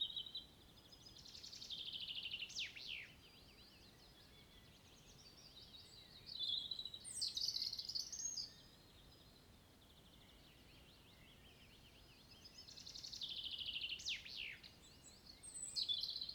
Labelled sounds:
European Robin (Erithacus rubecula)
- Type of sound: song